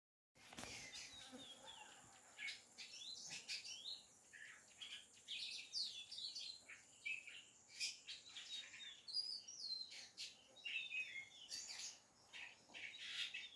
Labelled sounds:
Mocking Cliff Chat (Thamnolaea cinnamomeiventris)
- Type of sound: imitation, song
- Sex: male
- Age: adult
- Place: Singita Grumeti Reserve, Tanzania
- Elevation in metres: 1400
- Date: 2021-05-15 15:00